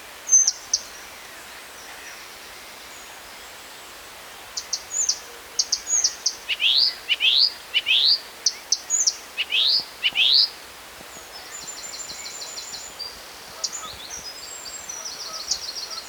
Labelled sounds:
Blyth's Reed Warbler (Acrocephalus dumetorum)
- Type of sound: song